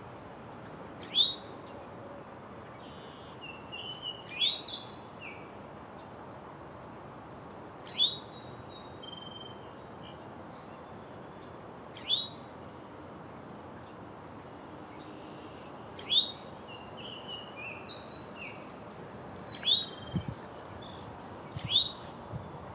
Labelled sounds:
Eastern Towhee (Pipilo erythrophthalmus)